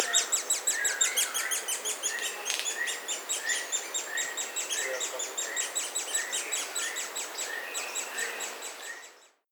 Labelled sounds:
White-winged Becard (Pachyramphus polychopterus)
- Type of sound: call
- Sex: male
- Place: Ecoparque Los Besotes, Valledupar, Cesar, Colombia
- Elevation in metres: 900
- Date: 2018-12-08 08:00